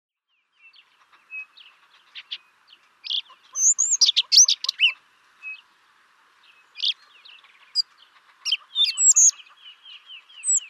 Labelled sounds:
Sabota Lark (Calendulauda sabota)